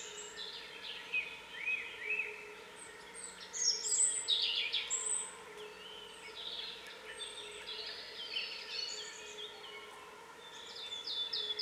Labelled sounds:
Wood Warbler (Phylloscopus sibilatrix)
- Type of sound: song